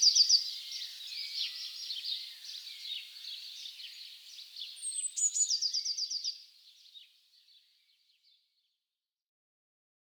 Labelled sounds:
Eurasian Blue Tit (Cyanistes caeruleus)
- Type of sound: song